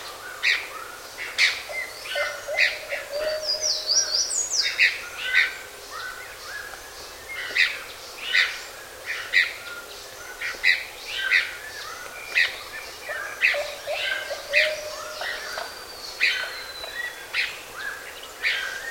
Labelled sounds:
Rufous-backed Antvireo (Dysithamnus xanthopterus)